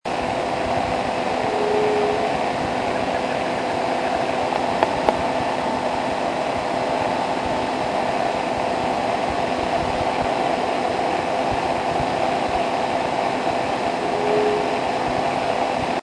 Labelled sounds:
White-tipped Dove (Leptotila verreauxi)
- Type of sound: song
- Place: Mata da Millenium, Mataraca, State of Paraíba, Brazil
- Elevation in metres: 30
- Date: 2004-03-22 09:30
- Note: restinga